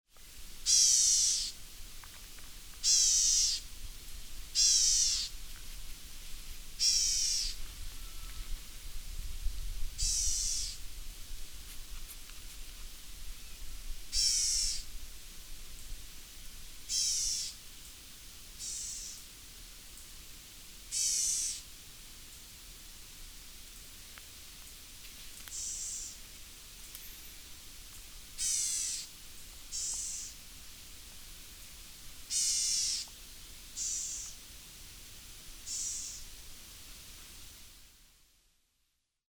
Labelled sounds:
White-lored Gnatcatcher (Polioptila albiloris)
- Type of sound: call
- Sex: female
- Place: Parque Nacional Rincón de la Vieja, Guanacaste, Costa Rica
- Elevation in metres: 800
- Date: 2013-07-07 14:30
- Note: Calls in foreground from female, with male in background. Given while foraging in dense, stunted forest with huge terrestrial bromeliads